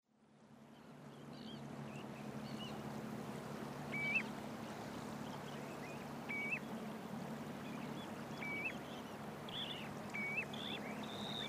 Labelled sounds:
Common Ringed Plover (Charadrius hiaticula)
- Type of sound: alarm call, call
- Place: Dawlish Warren National Nature Reserve, Devon, United Kingdom
- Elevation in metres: 0
- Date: 2016-07-31 18:00
- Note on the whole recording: habitat: beach behaviour: flock of 60-80 birds foraging on the sand